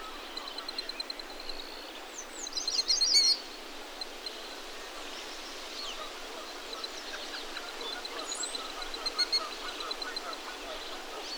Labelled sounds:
Killdeer (Charadrius vociferus)
- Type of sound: call